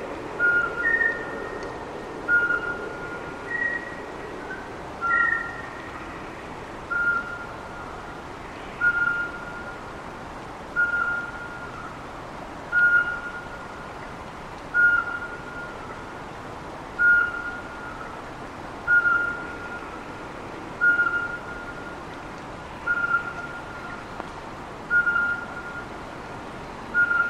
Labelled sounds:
Eurasian Pygmy Owl (Glaucidium passerinum)
- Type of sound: song